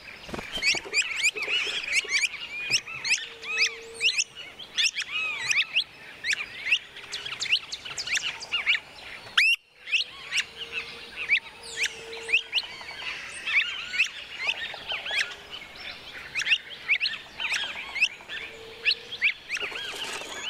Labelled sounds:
Nutting's Flycatcher (Myiarchus nuttingi)